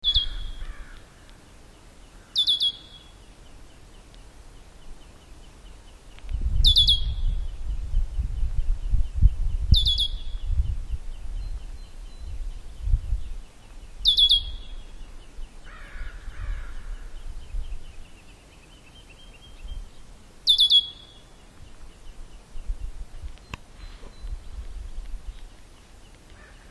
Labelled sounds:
Red-winged Blackbird (Agelaius phoeniceus)
- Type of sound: alarm call
- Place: Watch Lake, Cariboo, British Columbia, Canada
- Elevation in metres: 1300
- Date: 2010-06-16 14:26
- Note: Calls given by male Red-winged Blackbird near its nest site, in response to a nearby American Kestrel